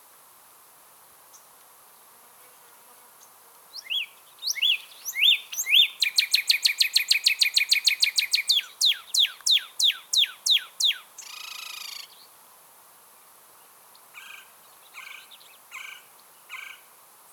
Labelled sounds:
Northern Cardinal (Cardinalis cardinalis)
- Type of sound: song